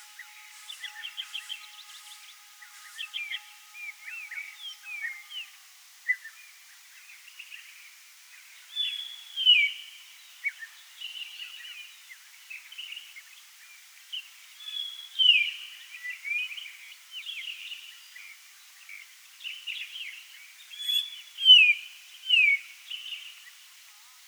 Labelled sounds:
Black-winged Cuckooshrike (Lalage melaschistos)
- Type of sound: song